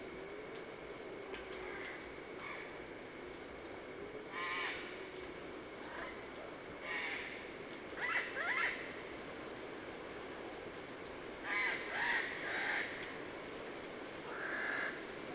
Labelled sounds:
Eclectus Parrot (Eclectus roratus)
- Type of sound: call